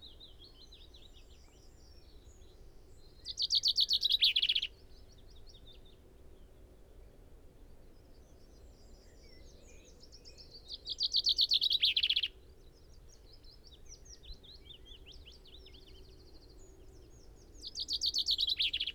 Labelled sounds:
Common Chaffinch (Fringilla coelebs)
- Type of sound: song